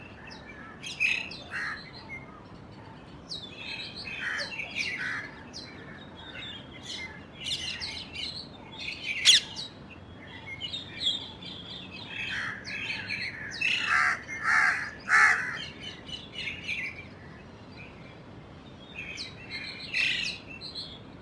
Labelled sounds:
Alexandrine Parakeet (Psittacula eupatria)
- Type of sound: call
- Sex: male
- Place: New Delhi, South East Delhi, Delhi, India
- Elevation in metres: 220
- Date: 2017-05-23 17:30
- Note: Male observed making call while eating in fig tree. Three vocalisations - one at the start, one immediately before (and almost lost in) the crow call, and one at the end. Screech during recording is rose-ringed parakeet. Some noise reduction